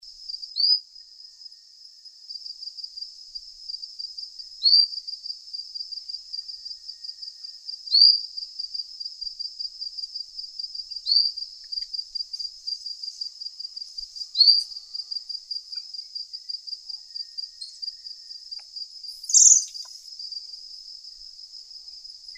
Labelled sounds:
White-browed Purpletuft (Iodopleura isabellae)
- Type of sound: call
- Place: Aguas Verdes, Peru
- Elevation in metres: 1100
- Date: 2011-01-01